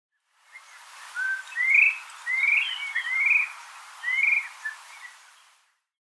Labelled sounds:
Streak-breasted Scimitar Babbler (Pomatorhinus ruficollis)
- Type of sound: song
- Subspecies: eidos
- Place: Lugu Lake, Ninglang, Yunnan, China
- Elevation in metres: 2900
- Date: 2021-07-15 07:00